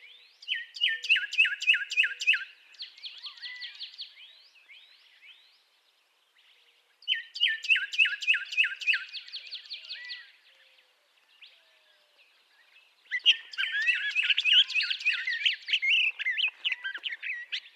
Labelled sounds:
Pyrrhuloxia (Cardinalis sinuatus)
- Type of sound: song